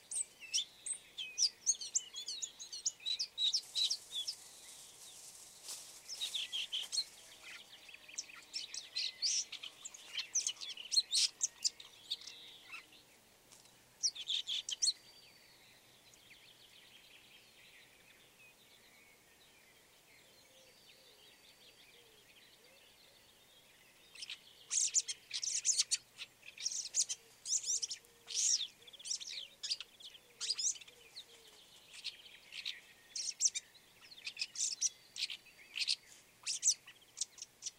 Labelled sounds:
Red-backed Shrike (Lanius collurio)